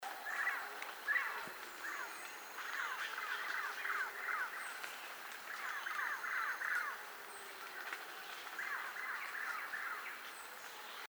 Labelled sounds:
Red-browed Amazon (Amazona rhodocorytha)
- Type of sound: call
- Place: União Biological Reserve, Casimiro de Abreu / Rio das Ostras, Rio de Janeiro, Brazil
- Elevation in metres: 50
- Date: 2014-07-05 06:52